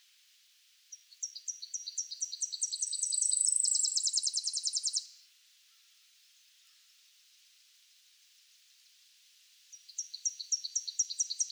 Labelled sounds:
Blackpoll Warbler (Setophaga striata)
- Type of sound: song